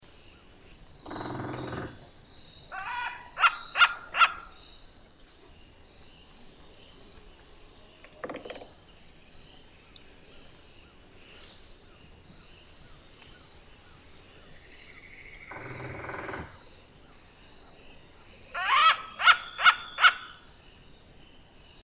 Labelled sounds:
Chestnut Woodpecker (Celeus elegans)
- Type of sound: song? and drum
- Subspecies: citreopygius
- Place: Napo Wildlife Center, Orellana, Ecuador
- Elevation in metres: 250
- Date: 2012-01-28 11:00
- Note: response to playback from a pair of birds; the female was giving the vocalizations (song?), while the male was drumming nearby but off-target